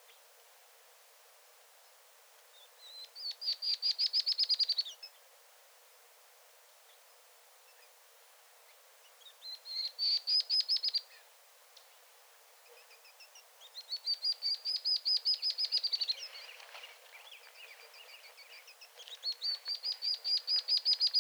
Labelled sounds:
Itatiaia Spinetail (Asthenes moreirae)
- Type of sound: song